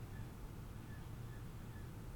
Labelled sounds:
Common Scoter (Melanitta nigra)
- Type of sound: nocturnal flight call
- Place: Oviedo, Asturias, Principado de Asturias, Spain
- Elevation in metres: 400
- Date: 2020-04-04 03:00